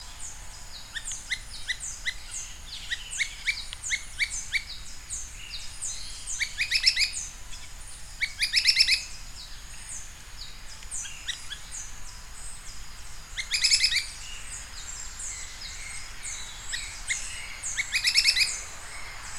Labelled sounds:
Brown-crested Flycatcher (Myiarchus tyrannulus)
- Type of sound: call
- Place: Morrocoy NP, Falcon 0 -, Venezuela
- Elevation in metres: 100
- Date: 2003-07-27 06:00